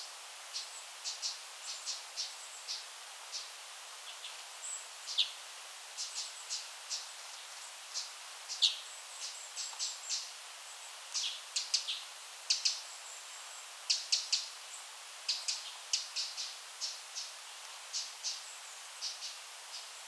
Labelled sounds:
Goldcrest (Regulus regulus)